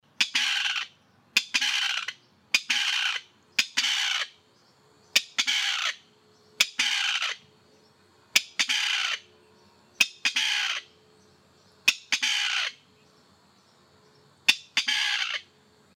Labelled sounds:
Mangrove Rail (Rallus longirostris)
- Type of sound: song
- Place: Rio Campininha, Itanhaém, São Paulo, Brazil
- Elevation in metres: 0
- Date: 2016-12-11 09:30